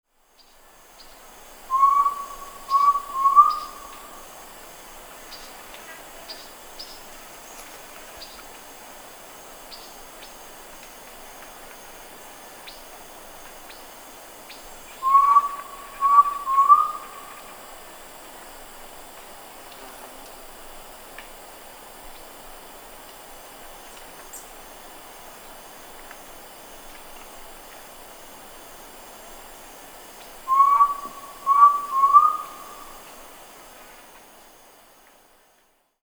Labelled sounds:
Undulated Tinamou (Crypturellus undulatus)
- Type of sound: canto
- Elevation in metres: 90
- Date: 2018-07-29 18:25